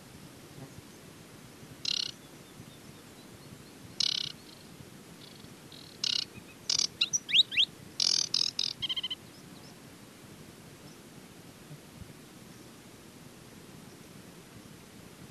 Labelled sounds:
Aquatic Warbler (Acrocephalus paludicola)
- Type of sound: song